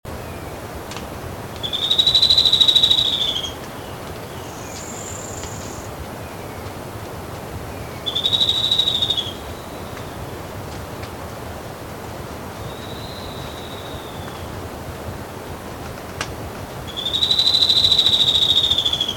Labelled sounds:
Slaty-crowned Antpitta (Grallaricula nana)
- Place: Vereda La Esmeralda, Alto río Yurayaco, Colombia
- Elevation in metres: 1000
- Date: 2000-01-09